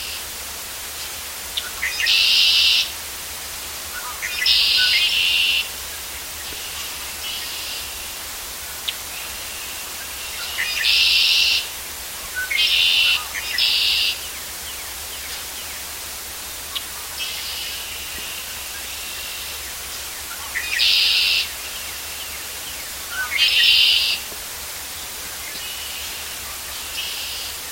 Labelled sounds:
Red-winged Blackbird (Agelaius phoeniceus)